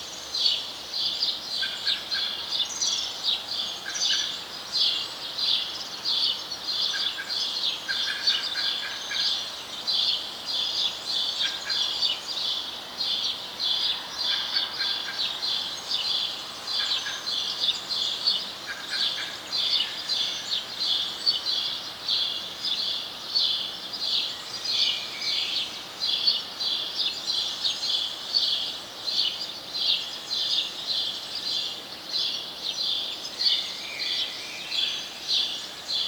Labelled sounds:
House Sparrow (Passer domesticus)
- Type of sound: call